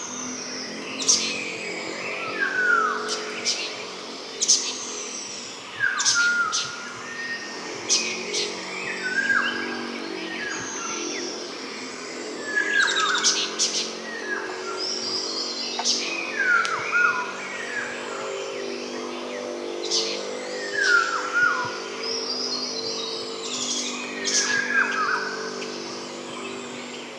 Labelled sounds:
Yunnan Fulvetta (Alcippe fratercula)
- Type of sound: call
- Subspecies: fratercula
- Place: Tha Pha, Mae Chaem District, Chiang Mai, Thailand
- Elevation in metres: 1700
- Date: 2024-02-29 06:00